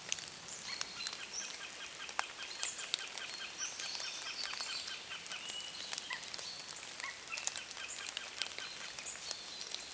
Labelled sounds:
Northern Goshawk (Accipiter gentilis)
- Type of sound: song
- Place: Gazeran, Yvelines, Île-de-France, France
- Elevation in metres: 180
- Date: 2021-02-13 08:00